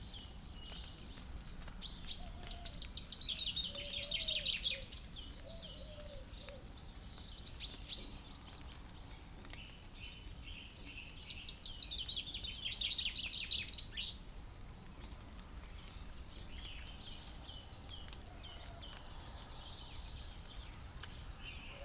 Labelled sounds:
Common Chaffinch (Fringilla coelebs)
- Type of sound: call, song
- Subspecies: coelebs
- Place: Ryedale District, (near Helperthorpe), North Yorkshire, England, United Kingdom
- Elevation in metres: 90
- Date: 2020-02-20 06:59